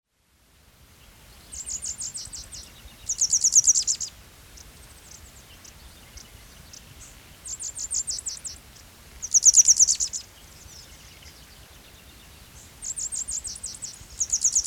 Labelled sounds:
Rusty Flowerpiercer (Diglossa sittoides)
- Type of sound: song
- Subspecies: sittoides
- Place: Salta: Finca El Candado, Argentina
- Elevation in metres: 2920
- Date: 2012-11-11 07:30
- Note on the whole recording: 2 birds. All cuts today different birds